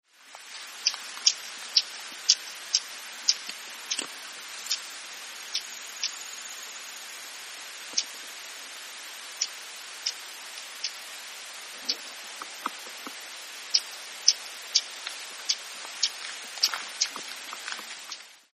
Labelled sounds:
Dusky Warbler (Phylloscopus fuscatus)
- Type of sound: call
- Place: Pratas Island, Taiwan
- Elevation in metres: 1
- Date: 2010-10-10 15:01
- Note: calling in the bush, with Sony PCM M-10